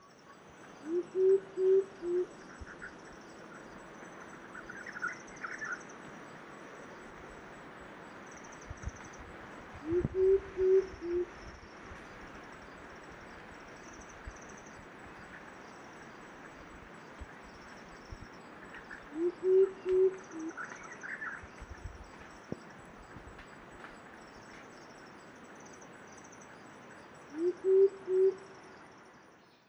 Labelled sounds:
Black-throated Coucal (Centropus leucogaster)
- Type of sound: song
- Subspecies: leucogaster
- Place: Forêt de Boukitingo, Oussouye, Casamance, Senegal
- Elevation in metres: 30
- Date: 2019-07-04 08:45